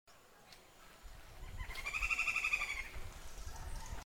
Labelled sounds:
Hook-billed Kite (Chondrohierax uncinatus)
- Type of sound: call
- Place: Finca San Jorge, Morelia/Caquetá, Colombia
- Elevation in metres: 240
- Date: 2021-01-07 11:30